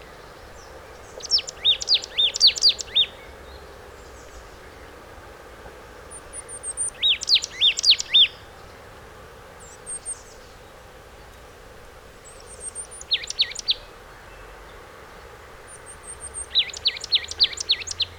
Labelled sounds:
Marsh Tit (Poecile palustris)
- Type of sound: song